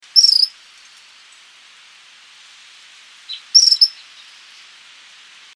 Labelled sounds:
Maracaibo Tody-Flycatcher (Todirostrum viridanum)
- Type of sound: call
- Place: Coro, Falcón, Venezuela
- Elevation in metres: 80
- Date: 2009-02-22